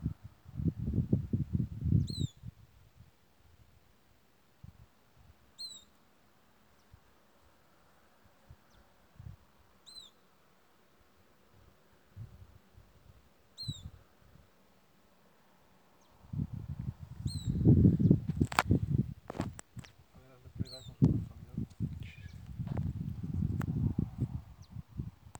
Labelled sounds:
Black-throated Thistletail (Asthenes harterti)
- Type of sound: song